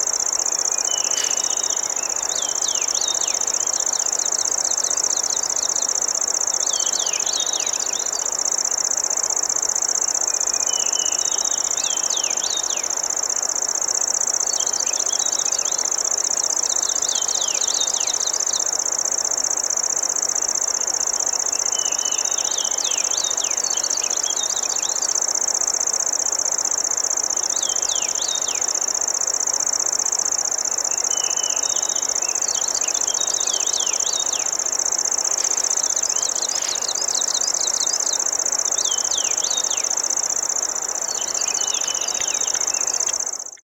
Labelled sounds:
Lanceolated Warbler (Locustella lanceolata)
- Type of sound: song